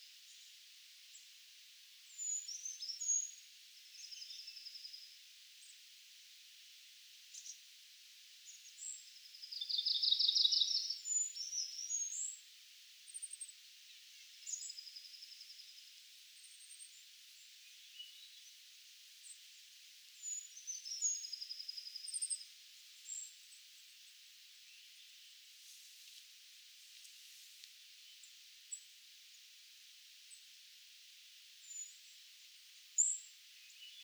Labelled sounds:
Brown Creeper (Certhia americana)